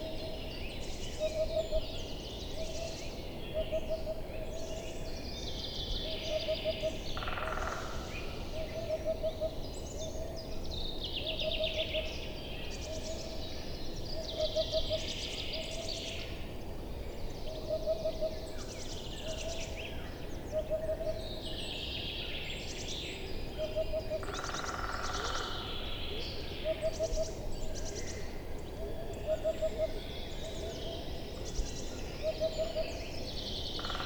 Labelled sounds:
Eurasian Hoopoe (Upupa epops)